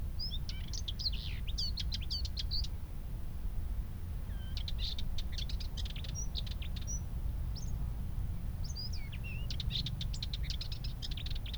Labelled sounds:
Subalpine Warbler (Sylvia cantillans)
- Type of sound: call, song
- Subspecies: cantillans
- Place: Rovereto, Provincia di Trento, Trentino-Alto Adige, Italy
- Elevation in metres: 750
- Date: 2017-05-13 10:30